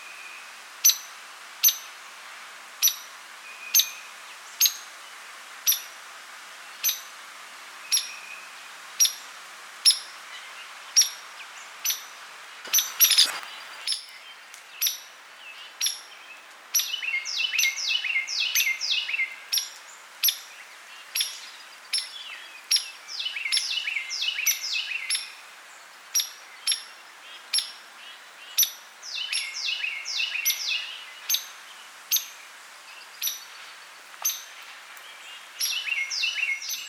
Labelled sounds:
Hairy Woodpecker (Leuconotopicus villosus)
- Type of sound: call